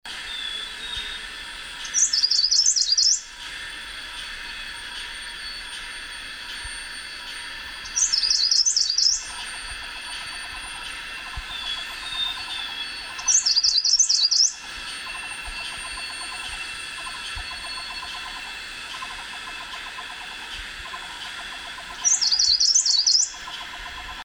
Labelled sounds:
Hainan Leaf Warbler (Phylloscopus hainanus)
- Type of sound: song
- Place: Jianfengling Nature Reserve, Hainan Island, China
- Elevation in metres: 980
- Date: 2011-05-09 14:35